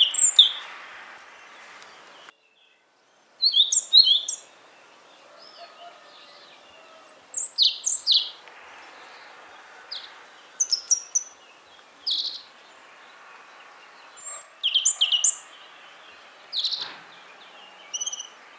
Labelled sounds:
European Robin (Erithacus rubecula)
- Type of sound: song